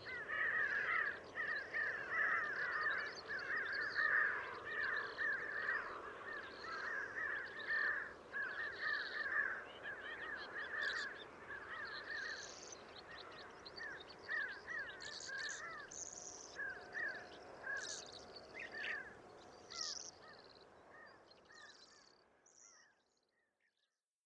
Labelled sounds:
Pin-tailed Sandgrouse (Pterocles alchata)
- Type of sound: flight call